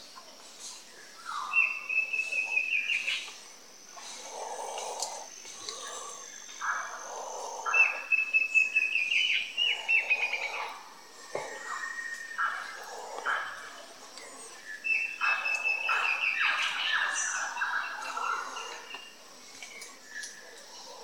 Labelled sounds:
Manicore Warbling Antbird (Hypocnemis rondoni)
- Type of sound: song
- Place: Igarapé Marmelo, Machadinho d'Oeste, Rondônia, Brazil
- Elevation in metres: 80
- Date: 2018-07-26 06:00